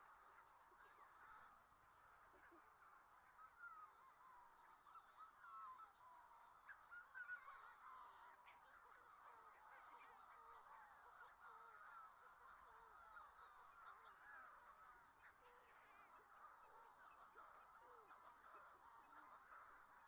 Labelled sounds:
Manx Shearwater (Puffinus puffinus)
- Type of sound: call